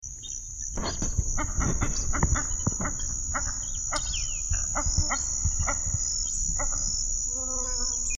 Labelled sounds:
Orinoco Goose (Neochen jubata)
- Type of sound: alarm call
- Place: Fazenda Fartura, Municipio de Santana do Araguaia, Pará, Brazil
- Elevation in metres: 195
- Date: 2008-05-12 15:34
- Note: alarm call in flight